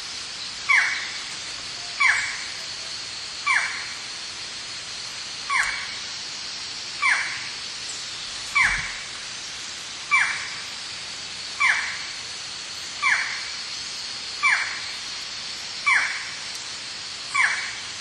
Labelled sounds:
Barred Forest Falcon (Micrastur ruficollis)
- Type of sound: call